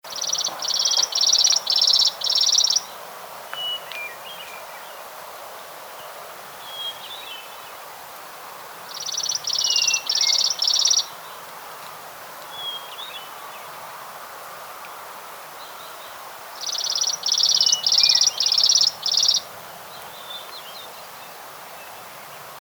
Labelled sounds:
Chipping Sparrow (Spizella passerina)
- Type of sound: song
- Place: Las Vegas, Clark County, Nevada, United States
- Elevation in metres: 2400
- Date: 2018-05-09 17:00